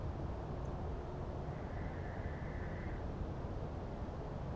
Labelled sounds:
Western Barn Owl (Tyto alba)
- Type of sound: nocturnal flight call
- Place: Bodegraven, Bodegraven-Reeuwijk, Zuid-Holland, Netherlands
- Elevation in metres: 0
- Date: 2021-10-09 2:32